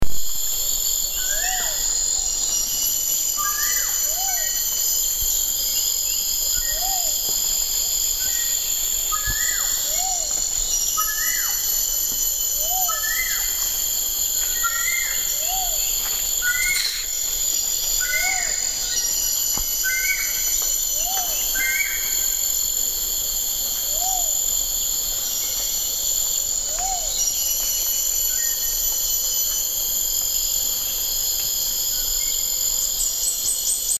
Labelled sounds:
Barusan Cuckoo-Dove (Macropygia modiglianii)
- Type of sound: song
- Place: Simeulu Barat, Simeulue, Aceh, Indonesia